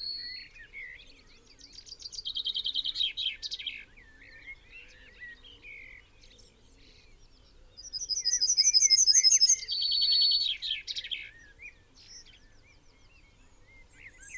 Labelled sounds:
Yellowhammer (Emberiza citrinella)